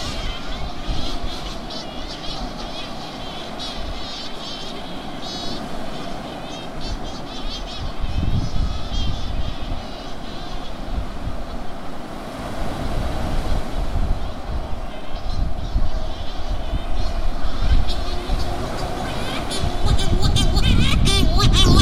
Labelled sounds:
Cory's Shearwater (Calonectris borealis)